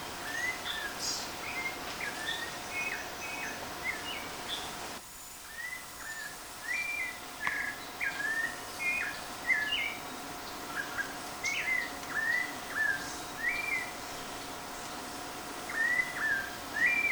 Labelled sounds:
Clay-colored Thrush (Turdus grayi)
- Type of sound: song